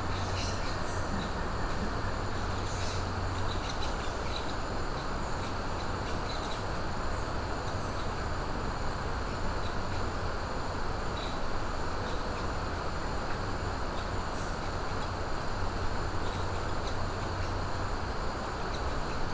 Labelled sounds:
Cobalt-winged Parakeet (Brotogeris cyanoptera)